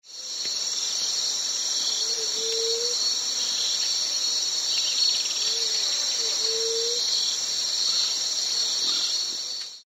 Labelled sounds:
White-tipped Dove (Leptotila verreauxi)
- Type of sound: song
- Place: Reserva Natural Cauquitá, Colombia
- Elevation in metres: 1100
- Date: 2019-01-26 08:30